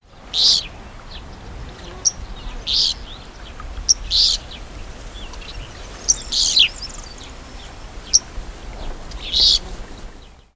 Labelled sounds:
Corn Bunting (Emberiza calandra)
- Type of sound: alarm call
- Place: Menerez Delta, İzmir, Turkey
- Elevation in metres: 0
- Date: 2015-06-02 07:00